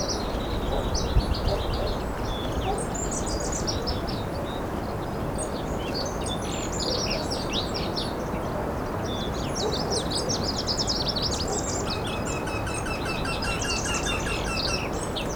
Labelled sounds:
Eurasian Wryneck (Jynx torquilla)
- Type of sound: song